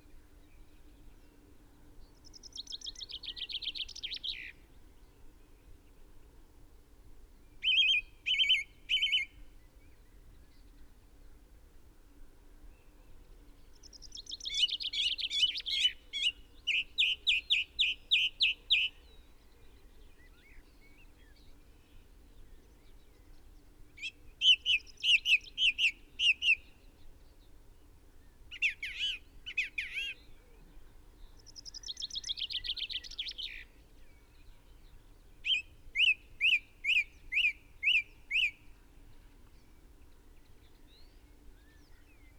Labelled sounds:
Song Thrush (Turdus philomelos)
- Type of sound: song